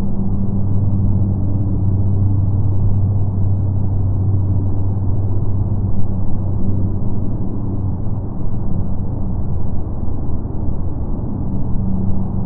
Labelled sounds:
Great Horned Owl (Bubo virginianus)
- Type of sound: song